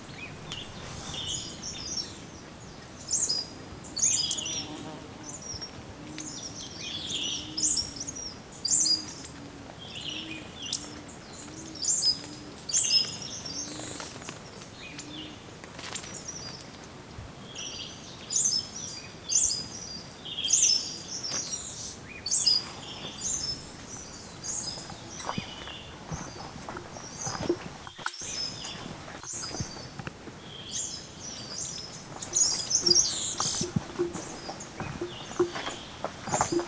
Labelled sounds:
Mountain Wren (Troglodytes solstitialis)
- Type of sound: call, song, subsong
- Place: Los Robles La Paz, Cesar, Colombia
- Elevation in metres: 2600
- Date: 2024-02-18 13:30